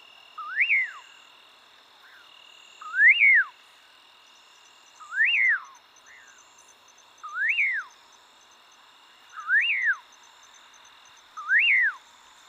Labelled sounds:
Pauraque (Nyctidromus albicollis)
- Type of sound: song